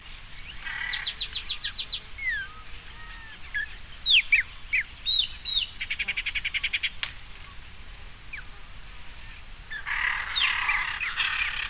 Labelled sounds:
Chopi Blackbird (Gnorimopsar chopi)
- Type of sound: song
- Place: Pantanal, Porto Jofre area, Mato Grosso, Brazil
- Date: 2005-07-29 15:00
- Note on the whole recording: ID certainty 90%. (Archiv. tape 377 side B track 27 seq. B)